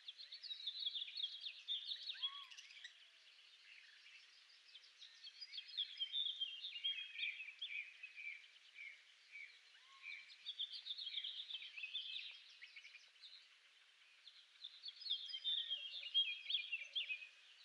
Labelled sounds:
Thick-billed Kingbird (Tyrannus crassirostris)
- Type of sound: call